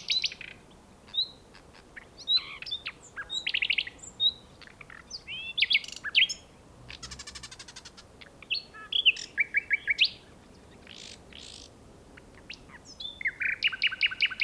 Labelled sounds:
Common Nightingale (Luscinia megarhynchos)
- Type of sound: song